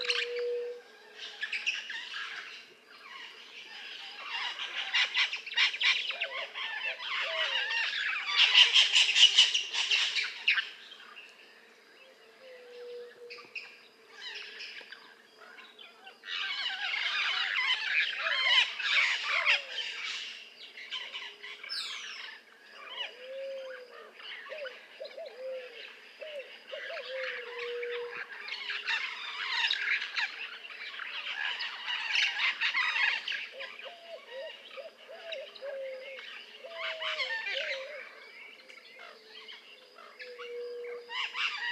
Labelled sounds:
White-fronted Amazon (Amazona albifrons)
- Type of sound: call